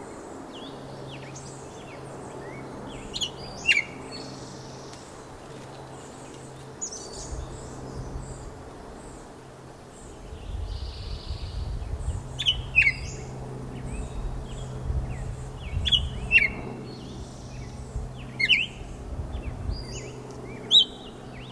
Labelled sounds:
Black-headed Grosbeak (Pheucticus melanocephalus)